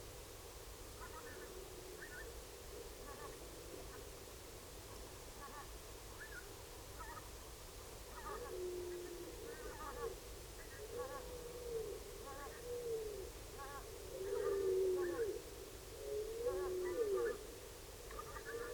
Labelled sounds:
Pink-footed Goose (Anser brachyrhynchus)
- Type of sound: nocturnal flight call
- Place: Tjele, Viborg Municipality, Central Denmark Region, Denmark
- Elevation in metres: 10
- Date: 2022-09-20 23:30
- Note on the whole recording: The first at my place this autumm